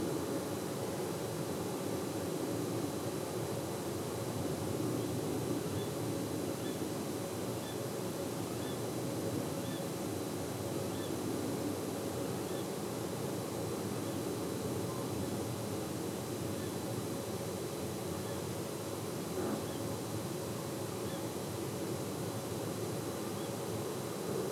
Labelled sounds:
Tawny Owl (Strix aluco)
- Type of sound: call
- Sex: female
- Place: Voorschoten, Voorschoten, Zuid-Holland, Netherlands
- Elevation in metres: 0
- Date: 2020-08-27 03:30